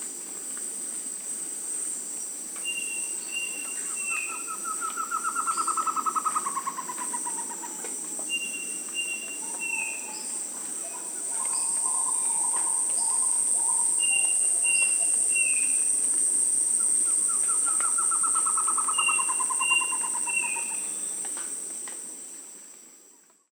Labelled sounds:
White-tailed Trogon (Trogon chionurus)
- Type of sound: song